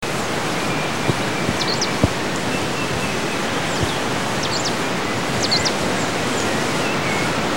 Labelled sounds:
Serra Finch (Embernagra longicauda)
- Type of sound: song
- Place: Parque Natural do Caraça, MG, Brazil
- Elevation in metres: 1300
- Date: 2007-11-12 10:00